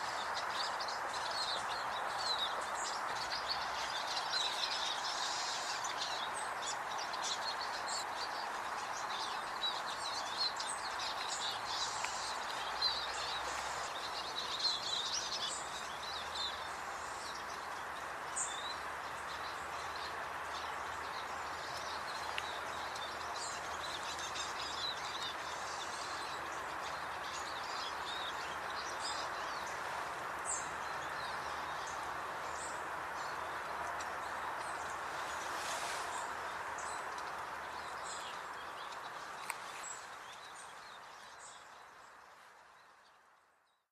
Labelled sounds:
Eurasian Siskin (Spinus spinus)
- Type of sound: call